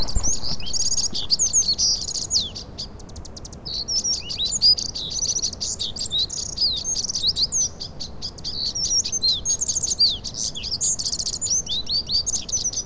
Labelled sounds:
Grass Wren (Cistothorus platensis)
- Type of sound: song
- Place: Muñamachay, La Paz, BO, Bolivia
- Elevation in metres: 3450
- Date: 2006-02-10 11:00
- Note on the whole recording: Habitat: Bunch grass slopes. Weather: Cold, overcast. Perch height: 1m. Distance to observer: 10m. Id-ed by: Sight. Sex of main vocalizer: MF. Number vocalizing: 2